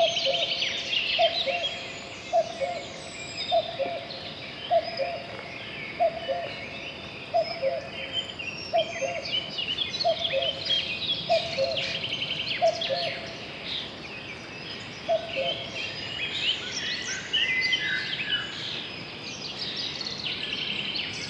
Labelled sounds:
Common Cuckoo (Cuculus canorus)